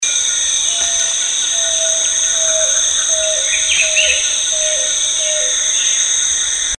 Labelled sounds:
Bare-cheeked Trogon (Apaloderma aequatoriale)
- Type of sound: song
- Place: Korup National Park, Cameroon
- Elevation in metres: 100
- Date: 2012-03-30
- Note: Bird just off the trail singing in the mid canopy